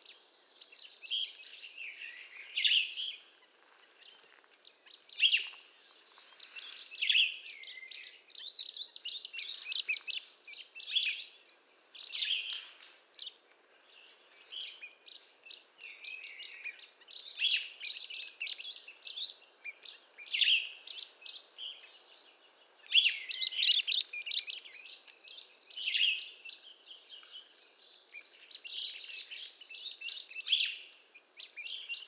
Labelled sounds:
Northern Tufted Flycatcher (Mitrephanes phaeocercus)
- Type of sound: call